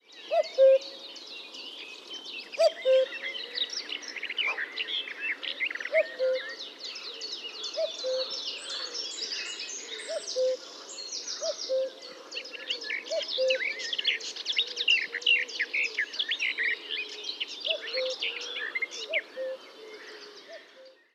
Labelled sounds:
Common Cuckoo (Cuculus canorus)
- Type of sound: song
- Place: Ruurlo, Berkelland, Gelderland, Netherlands
- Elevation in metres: 20
- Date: 2016-05-08 08:30
- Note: pair, flying away